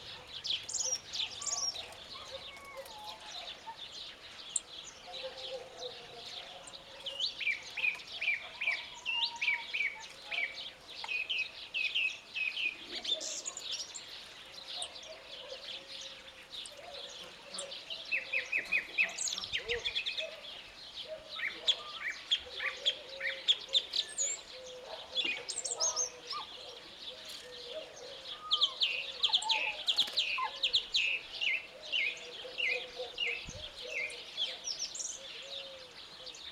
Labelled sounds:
Song Thrush (Turdus philomelos)
- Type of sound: song